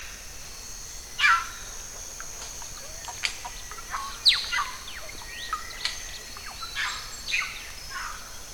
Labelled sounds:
Red-rumped Cacique (Cacicus haemorrhous)
- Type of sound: call, song
- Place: Carajás, Salobo area, Pará, Brazil
- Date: 2005-01-15 10:45
- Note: ID certainty 100%. (Archiv. tape 354 side B track 36 seq. A)